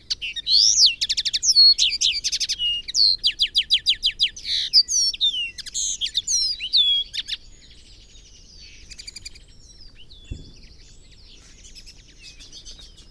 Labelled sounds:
Common Linnet (Linaria cannabina)